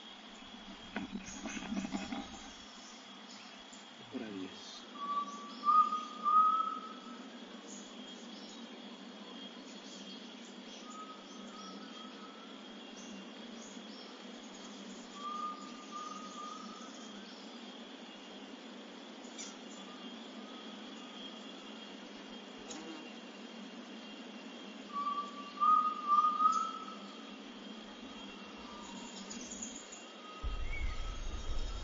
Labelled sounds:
Undulated Tinamou (Crypturellus undulatus)
- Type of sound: song